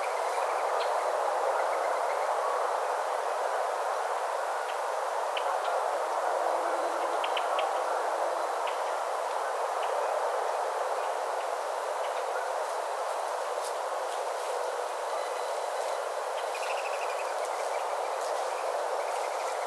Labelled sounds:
Mourning Dove (Zenaida macroura)
- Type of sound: flight call